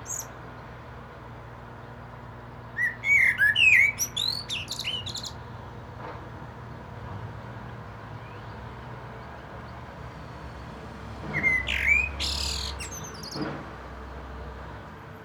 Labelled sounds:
Common Blackbird (Turdus merula)
- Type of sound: song